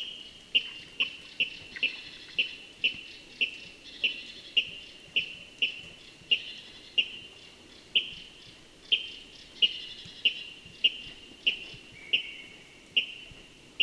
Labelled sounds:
Water Rail (Rallus aquaticus)
- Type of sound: call